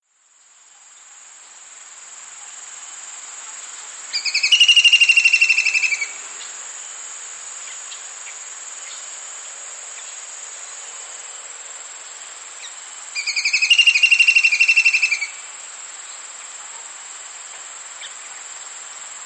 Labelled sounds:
White-throated Kingfisher (Halcyon smyrnensis)
- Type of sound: song
- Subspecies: perpulchra
- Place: Gombak (near Kuala Lumpur), Selangor, Malaysia
- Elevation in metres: 60
- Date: 2019-12-23 14:30